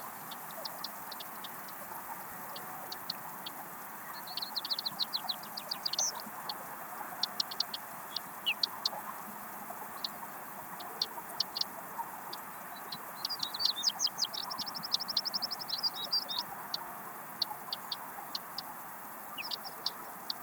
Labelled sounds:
Whinchat (Saxicola rubetra)
- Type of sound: call